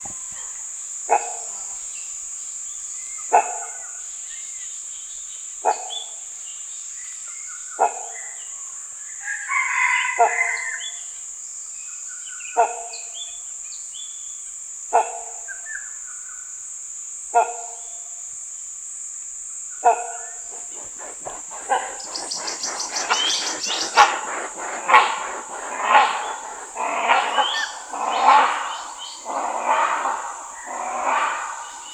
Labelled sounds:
Great Hornbill (Buceros bicornis)
- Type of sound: call
- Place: KM 16-18, Kaengkrachan NP, Thailand
- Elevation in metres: 380
- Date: 2021-02-16 14:00